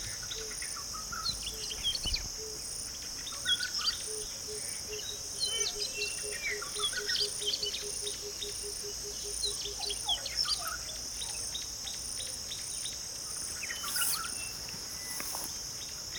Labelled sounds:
Black-bellied Seedcracker (Pyrenestes ostrinus)
- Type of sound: song
- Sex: male
- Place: Bigodi Swamp, southeast of Kibale NP, Bunyoro, Uganda
- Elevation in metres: 1200
- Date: 2023-07-03 10:30